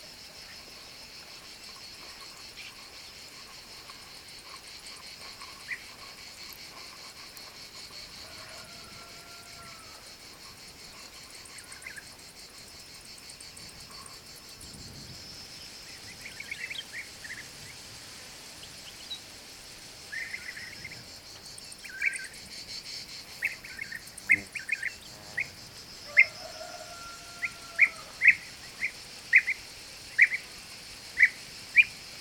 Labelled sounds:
European Bee-eater (Merops apiaster)
- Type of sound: call